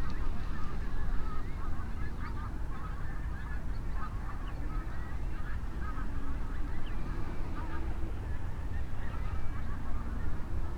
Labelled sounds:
Pink-footed Goose (Anser brachyrhynchus)